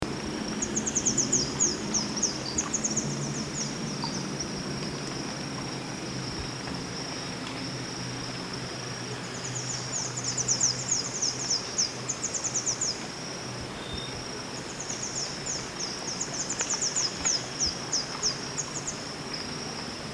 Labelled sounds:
Guira Tanager (Hemithraupis guira)
- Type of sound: song
- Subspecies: guira
- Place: Parauapebas, Pará, Brazil
- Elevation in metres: 700
- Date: 2019-04-25 07:00